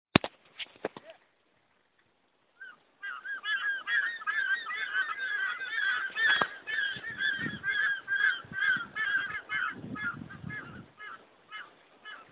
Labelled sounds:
Red-naped Ibis (Pseudibis papillosa)
- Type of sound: call
- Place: Rajkot, India
- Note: there is little noise of wind in the background